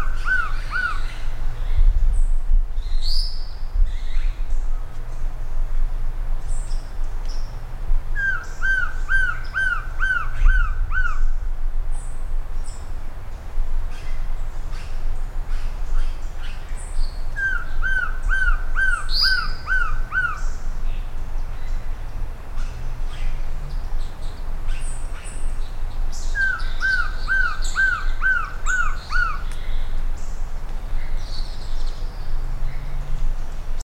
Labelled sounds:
Black-throated Trogon (Trogon rufus)
- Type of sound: song